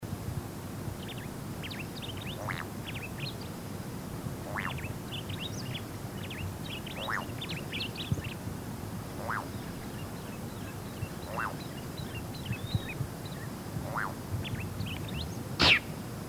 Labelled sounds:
Superciliated Wren (Cantorchilus superciliaris)
- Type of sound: song
- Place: Lambayeque: 6 km NNE Oyotún, Peru
- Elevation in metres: 220
- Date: 1987-05-19
- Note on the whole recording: Ref. tape 6A305-333